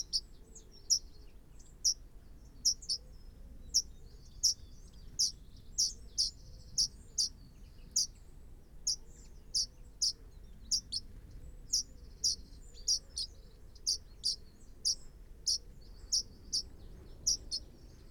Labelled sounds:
Yellowhammer (Emberiza citrinella)
- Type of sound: call